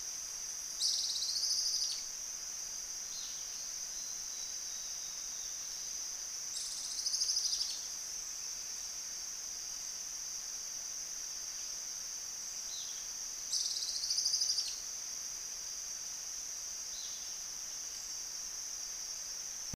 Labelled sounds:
Southern Bristle Tyrant (Pogonotriccus eximius)
- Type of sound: song